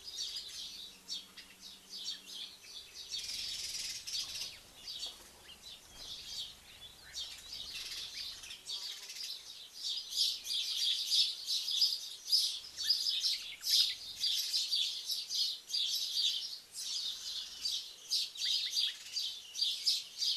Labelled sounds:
House Sparrow (Passer domesticus)